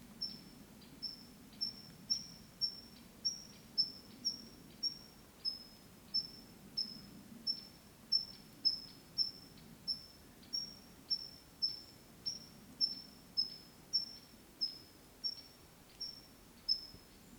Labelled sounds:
Tree Pipit (Anthus trivialis)
- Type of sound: alarm call
- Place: Gmina Krzemieniewo (near Bojanice), leszczyński, Wielkopolskie, Poland
- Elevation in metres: 90
- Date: 2021-08-10 18:03